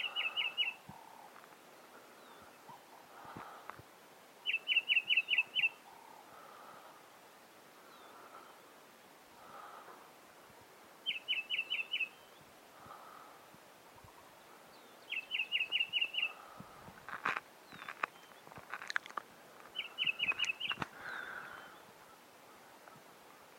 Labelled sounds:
Ashy Tit (Melaniparus cinerascens)
- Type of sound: call